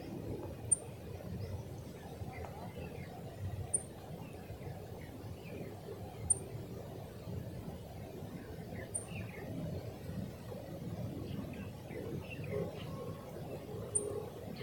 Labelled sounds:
Tristram's Bunting (Emberiza tristrami)
- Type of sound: call
- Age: adult
- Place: 大宁水库及其东部永定河废弃河道, Beijing, China
- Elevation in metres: 45
- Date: 2022-04-30 10:13